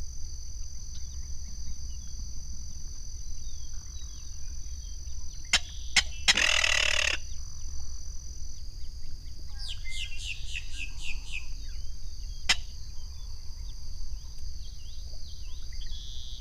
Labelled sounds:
King Rail (Rallus elegans)
- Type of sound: call